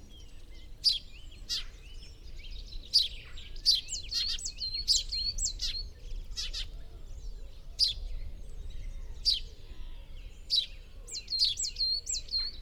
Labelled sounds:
Coal Tit (Periparus ater)
- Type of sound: call